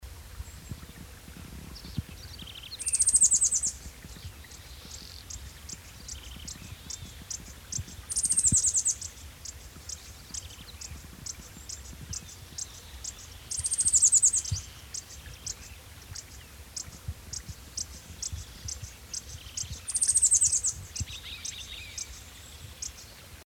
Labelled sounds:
Rusty Flowerpiercer (Diglossa sittoides)
- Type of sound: song
- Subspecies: sittoides
- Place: Salta: Finca El Candado, Argentina
- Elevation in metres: 2920
- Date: 2012-11-11 10:40
- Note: From conspicuous perch. Bushy canyon